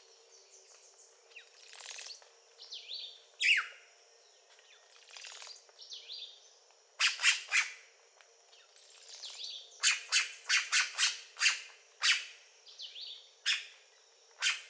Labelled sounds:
Red-rumped Cacique (Cacicus haemorrhous)
- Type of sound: call